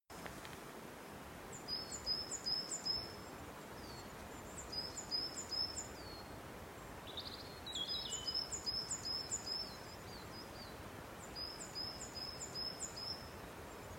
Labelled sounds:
Coal Tit (Periparus ater)
- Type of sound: song
- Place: Loch Gynack, Kingussie, Highland Council, Scotland, United Kingdom
- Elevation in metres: 320
- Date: 2019-04-07 13:30